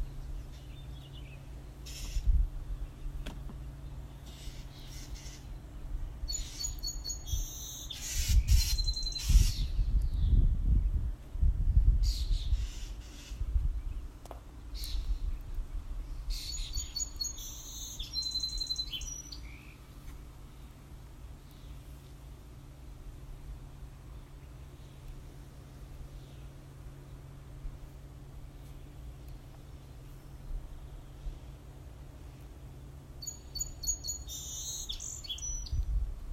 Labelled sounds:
Song Sparrow (Melospiza melodia)
- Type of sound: song